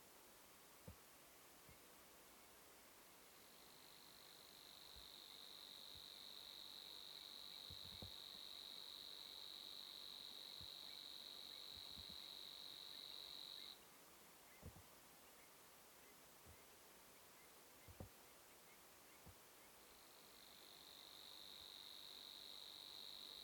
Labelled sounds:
Savi's Warbler (Locustella luscinioides)
- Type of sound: song